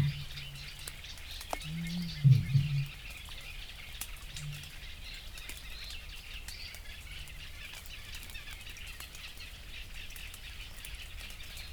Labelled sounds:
Eurasian Bittern (Botaurus stellaris)
- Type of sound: song